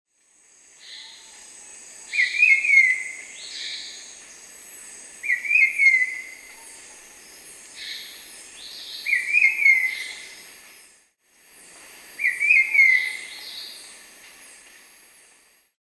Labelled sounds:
Slate-colored Grosbeak (Saltator grossus)
- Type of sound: song
- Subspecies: saturatus
- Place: Esmeraldas: San Miguel, Río Cayapas, Ecuador
- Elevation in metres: 70